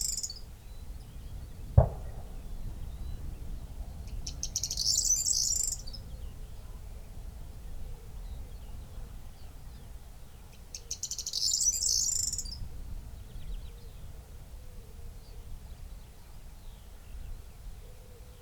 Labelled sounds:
Corn Bunting (Emberiza calandra)
- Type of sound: song